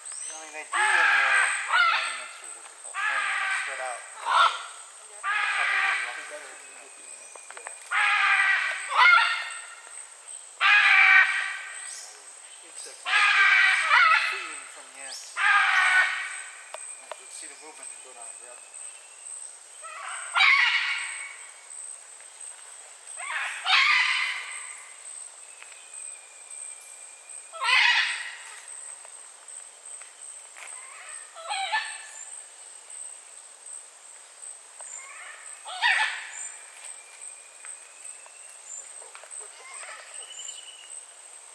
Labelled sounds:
Red-and-green Macaw (Ara chloropterus)
- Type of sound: call